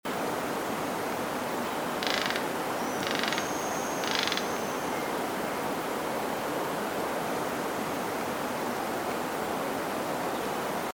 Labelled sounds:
Black-billed Mountain Toucan (Andigena nigrirostris)
- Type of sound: castañeo de lengua
- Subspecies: spilorhynchus
- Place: Camino a las Torres - La Ruidosa, Colombia
- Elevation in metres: 2200
- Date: 2021-01-18 11:30